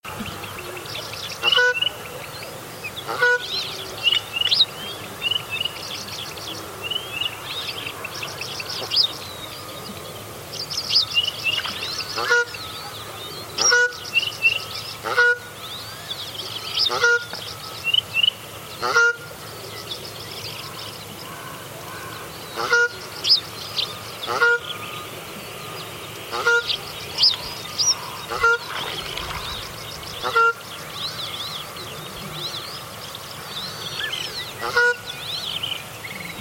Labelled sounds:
South African Shelduck (Tadorna cana)
- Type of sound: call
- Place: Grahamstown, Western District, Eastern Cape, South Africa
- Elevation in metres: 600
- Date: 2015-08-16 10:00
- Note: Birds seen calling from a pond in early spring